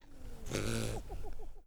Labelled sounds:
Giant Coot (Fulica gigantea)
- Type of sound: call, nasal sound
- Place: Parinacota, XV Region, Chile
- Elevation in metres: 4400
- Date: 2019-08-03 10:00